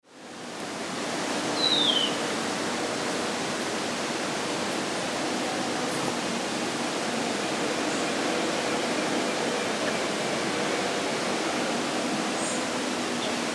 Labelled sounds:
Plumbeous-backed Thrush (Turdus reevei)
- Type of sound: call
- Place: Hoya de Loja - Área Urbana, Ecuador
- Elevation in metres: 2100
- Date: 2015-08-27 10:30
- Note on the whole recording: Recorded in Jipiro Park, north of the city. This are the first records of this species in the Loja city, I saw six birds